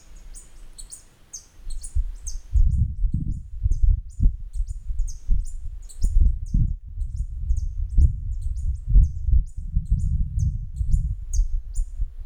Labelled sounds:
Lesser Violetear (Colibri cyanotus)
- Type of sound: song